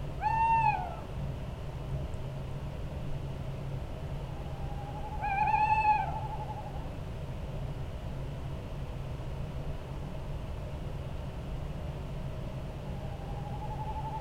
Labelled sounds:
Tawny Owl (Strix aluco)
- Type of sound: call